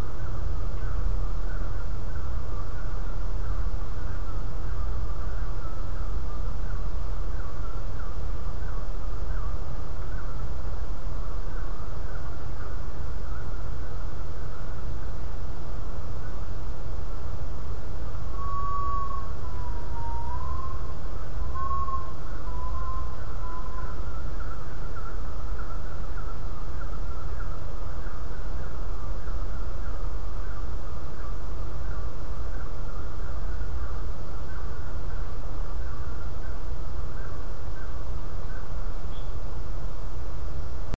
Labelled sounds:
Black Tinamou (Tinamus osgoodi)
- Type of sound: song